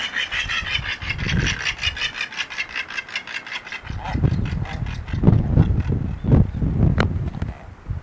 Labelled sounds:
Red-footed Booby (Sula sula)
- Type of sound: call, flight call
- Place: Kailua, Honolulu County, Hawaii, United States
- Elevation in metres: 50
- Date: 2014-12-20 18:00
- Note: call typically given as a bird landed